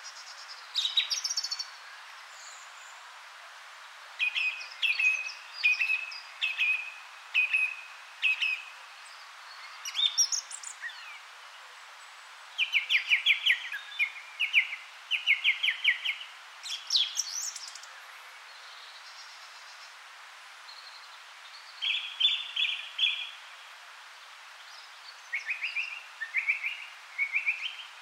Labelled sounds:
Song Thrush (Turdus philomelos)
- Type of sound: song